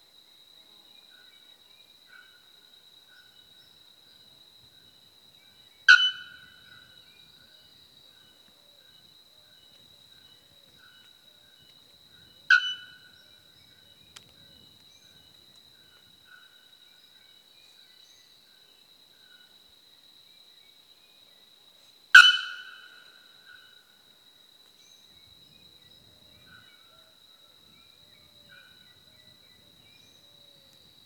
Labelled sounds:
Bare-throated Bellbird (Procnias nudicollis)
- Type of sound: song